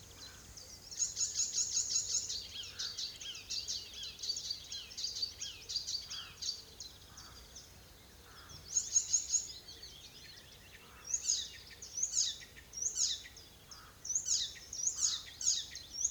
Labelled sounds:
Icterine Warbler (Hippolais icterina)
- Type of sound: song